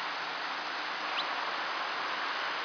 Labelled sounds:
Spotted Crake (Porzana porzana)
- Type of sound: nocturnal flight call
- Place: Arles centre - Elie Giraud, France
- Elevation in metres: 10
- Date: 2023-04-19 00:06